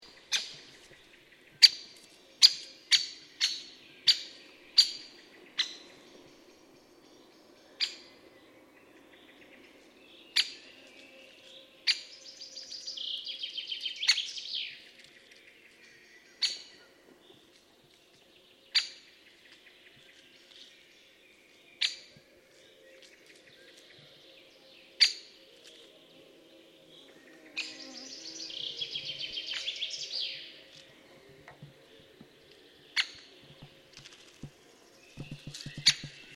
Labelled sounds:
Great Spotted Woodpecker (Dendrocopos major)
- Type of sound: call
- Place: Poland Bialowieza, Poland
- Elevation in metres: 170
- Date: 2012-05-18 00:00